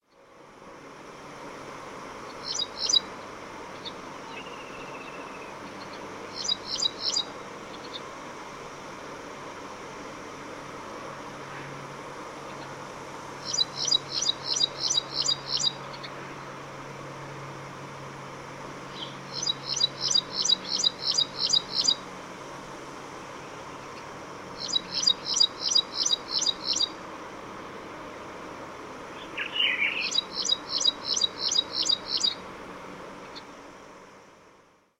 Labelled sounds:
Graceful Prinia (Prinia gracilis)
- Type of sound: song
- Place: Cairo, Egypt
- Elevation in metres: 10
- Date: 2010-05-10 07:00